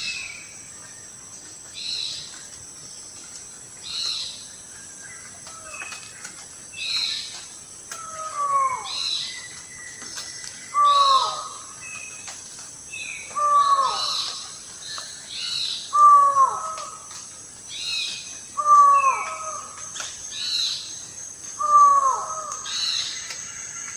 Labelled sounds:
Collared Forest Falcon (Micrastur semitorquatus)
- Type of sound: song